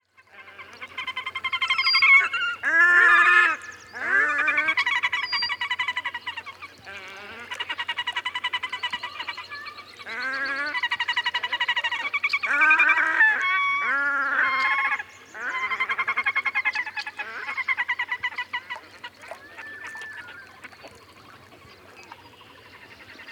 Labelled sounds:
Red-necked Grebe (Podiceps grisegena)
- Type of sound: song
- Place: Toronto, Toronto, Ontario, Canada
- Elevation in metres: 80
- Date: 2021-05-09 11:00